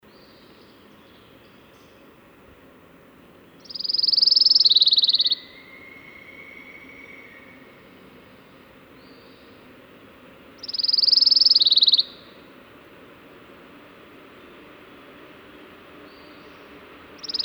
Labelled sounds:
Pine Warbler (Setophaga pinus)
- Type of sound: song
- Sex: male
- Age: adult
- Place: Hollis, Hillsborough County, New Hampshire, United States
- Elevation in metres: 110
- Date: 2021-04-15 08:00